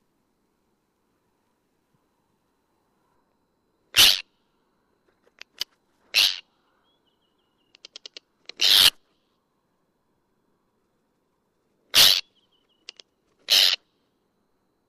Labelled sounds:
Arctic Tern (Sterna paradisaea)
- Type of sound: alarmcalls